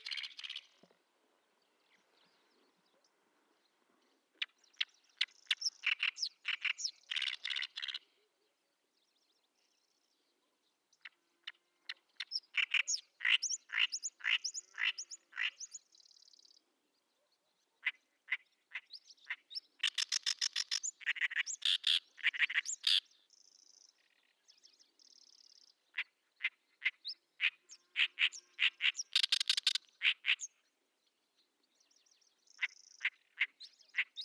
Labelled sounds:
Oriental Reed Warbler (Acrocephalus orientalis)